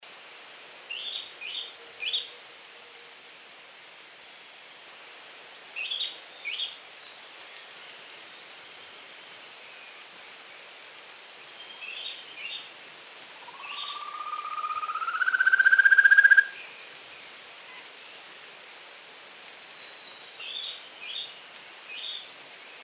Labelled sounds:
Serra do Mar Tyrannulet (Phylloscartes difficilis)
- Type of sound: song
- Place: Pedra Redonda, São Francisco Xavier, São José dos Campos, São Paulo, Brazil
- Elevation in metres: 1850
- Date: 2018-12-02 06:16
- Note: DCB 753-3e